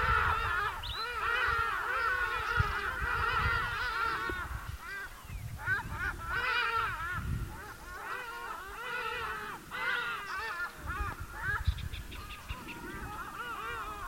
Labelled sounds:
Hadada Ibis (Bostrychia hagedash)
- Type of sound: call